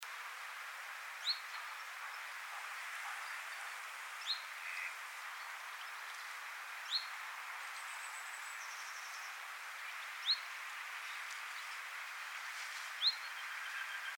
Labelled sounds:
Common Chiffchaff (Phylloscopus collybita)
- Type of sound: call
- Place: Gmina Police (near Police), Powiat policki, Województwo zachodniopomorskie, Poland
- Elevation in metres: 0
- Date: 2020-01-17 10:00
- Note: another wintering bird - together wintering 3 birds !